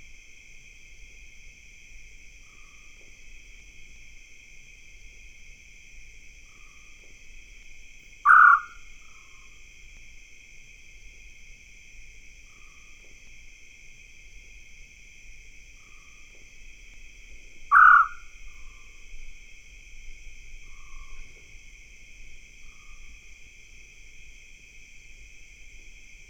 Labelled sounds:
Arabian Scops Owl (Otus pamelae)
- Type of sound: song